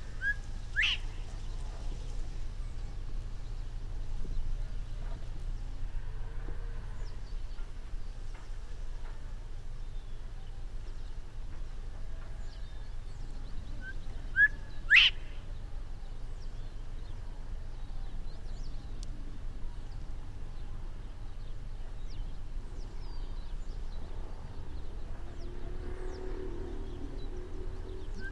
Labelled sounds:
Northern Bobwhite (Colinus virginianus)
- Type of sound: song